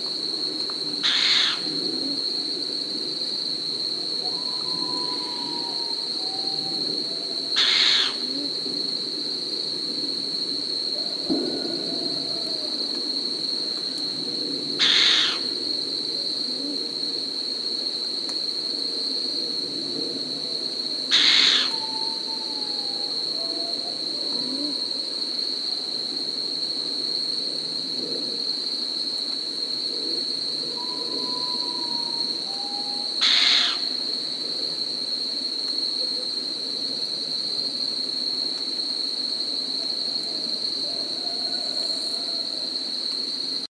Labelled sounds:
Striped Owl (Asio clamator)
- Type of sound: call